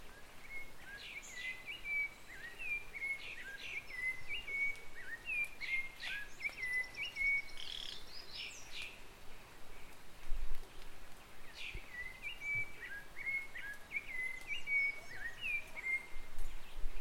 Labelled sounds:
Rufous-bellied Thrush (Turdus rufiventris)
- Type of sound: song
- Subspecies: rufiventris
- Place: Rio Bonito de Baixo - Nova Friburgo - RJ, Brazil
- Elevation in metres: 850
- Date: 2015-10-18 15:00